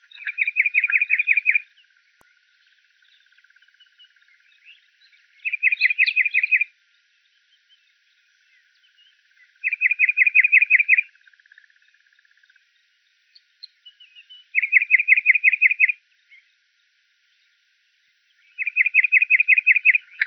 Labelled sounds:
Ashy Tit (Melaniparus cinerascens)
- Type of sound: call
- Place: Klerksdorp, Southern DC, North West, South Africa
- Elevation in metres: 1400
- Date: 2018-11-17 05:30